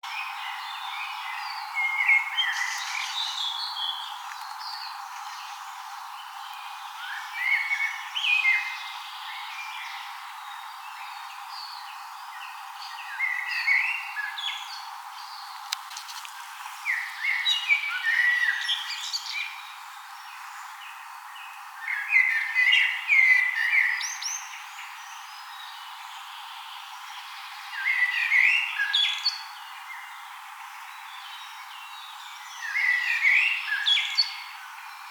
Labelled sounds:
Common Blackbird (Turdus merula)
- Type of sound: song
- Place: Cheboksary, gorod Cheboksary, Chuvashia, Russian Federation
- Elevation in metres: 180
- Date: 2016-05-21 10:30